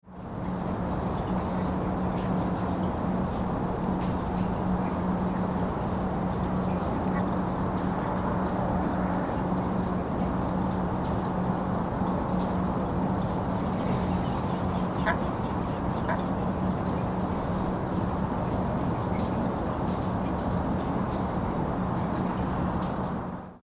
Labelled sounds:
Barnacle Goose (Branta leucopsis)
- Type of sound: flight call, nocturnal flight call
- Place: Helsinki, Helsinki, Uusimaa, Finland
- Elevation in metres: 40
- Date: 2019-07-02 02:17
- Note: it was raining